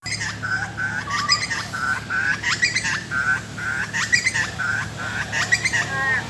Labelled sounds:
Grey Butcherbird (Cracticus torquatus)
- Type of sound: song
- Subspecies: torquatus
- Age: adult
- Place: Chermside Hills Reserve (near Chermside West), Brisbane City, Queensland, Australia
- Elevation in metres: 40
- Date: 2020-06-22 09:03